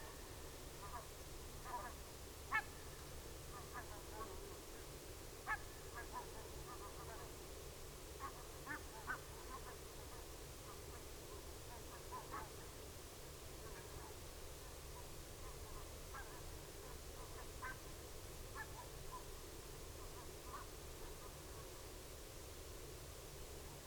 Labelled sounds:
Barnacle Goose (Branta leucopsis)